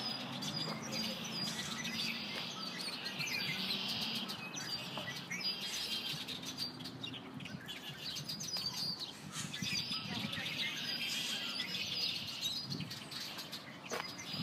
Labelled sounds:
Red-winged Blackbird (Agelaius phoeniceus)